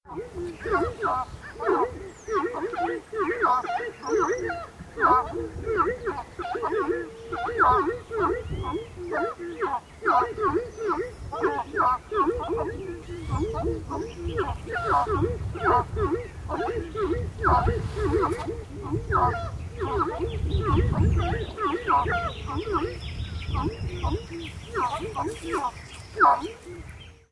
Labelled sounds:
Horned Screamer (Anhima cornuta)
- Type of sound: duet, song
- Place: Eldorado, Mato Grosso do Sul state, Brazil
- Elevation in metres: 340
- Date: 2011-12-16 10:34